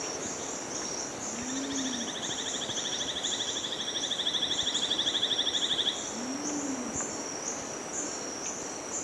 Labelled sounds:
Blue Paradise Flycatcher (Terpsiphone cyanescens)
- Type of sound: song
- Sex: male
- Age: adult
- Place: Puerto Princesa Subterranean NP, Sabang, Palawan, Philippines
- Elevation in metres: 20
- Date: 1985-04-04 16:40